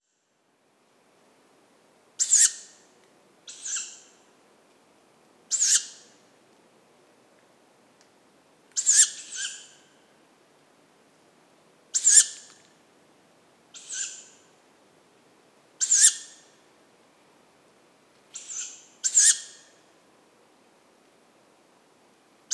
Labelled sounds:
Tawny Owl (Strix aluco)
- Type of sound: begging call
- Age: juvenile
- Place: Gmina Wyry (near Tychy), Tychy, Silesian Voivodeship, Poland
- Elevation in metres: 260
- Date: 2023-06-08 22:15
- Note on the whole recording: Minimum 3 birds. Mixed forest